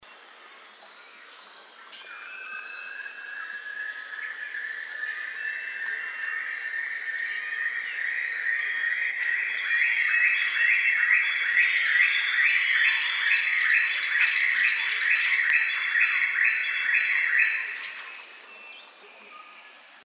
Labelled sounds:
Nahan's Partridge (Ptilopachus nahani)
- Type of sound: song
- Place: Budongo Forest, Uganda
- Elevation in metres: 1100
- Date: 2015-03-14 08:34